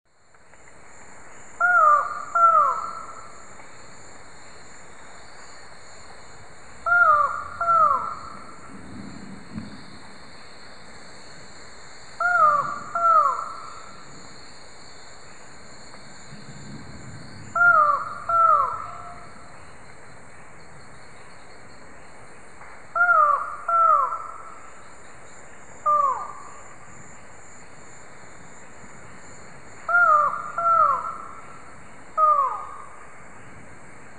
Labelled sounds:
Buckley's Forest Falcon (Micrastur buckleyi)
- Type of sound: call
- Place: Orellana: Right (s) bank Río Napo opposite 'La Selva Lodge' and 'Sacha Lodge', Ecuador
- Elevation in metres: 235